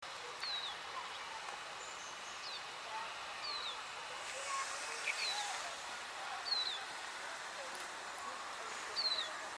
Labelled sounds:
Eurasian Siskin (Spinus spinus)
- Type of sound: call
- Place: Briteiros (Santo Estêvão), Guimarães, Braga, Portugal
- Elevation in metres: 130
- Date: 2019-10-27 14:53